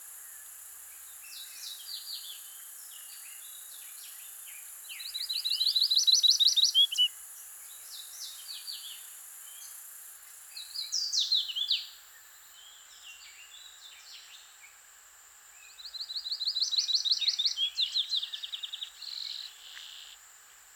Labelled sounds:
Morelet's Seedeater (Sporophila morelleti)
- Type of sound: song